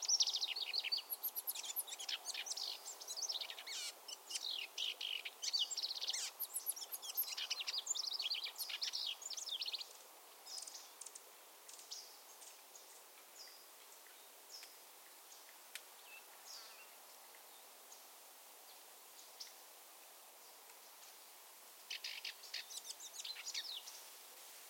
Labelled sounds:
House Wren (Troglodytes aedon)
- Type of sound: song